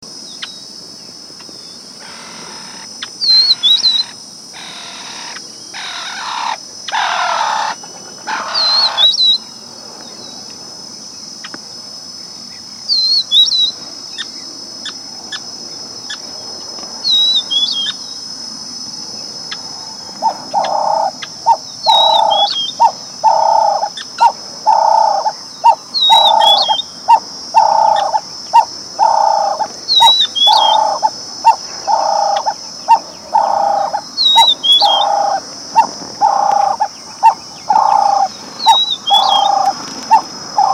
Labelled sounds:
Ring-necked Dove (Streptopelia capicola)
- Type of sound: call, song
- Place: Benfontijn Gamereserve, Lejweleputswa, Free State, South Africa
- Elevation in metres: 1200
- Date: 2013-01-19